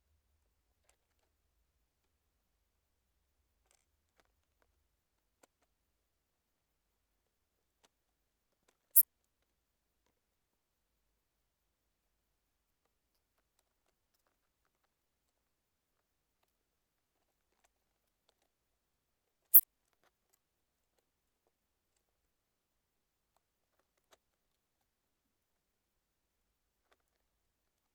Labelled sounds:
Brunner's Saddle Bush-cricket (Steropleurus brunnerii)
- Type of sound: calling song